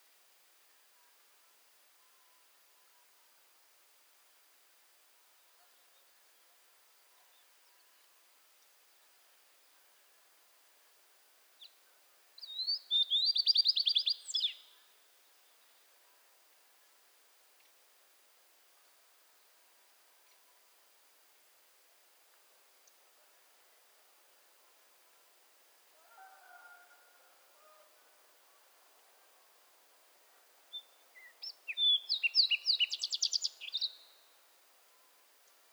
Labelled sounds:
Thick-billed Fox Sparrow (Passerella megarhyncha)
- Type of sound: song